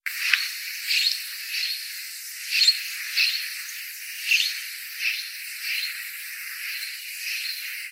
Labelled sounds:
Blue-headed Parrot (Pionus menstruus)
- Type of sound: call
- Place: Santo Antônio do Leverger, Santo Antônio do Leverger, Mato Grosso, Brazil
- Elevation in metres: 150
- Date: 2013-08-12 16:00